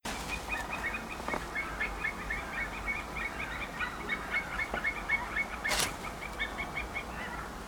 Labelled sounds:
White-tailed Eagle (Haliaeetus albicilla)
- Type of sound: duet
- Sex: female, male
- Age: adult
- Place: Osterholz (near Lilienthal), Niedersachsen, Germany
- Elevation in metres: 3
- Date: 2020-01-19 06:30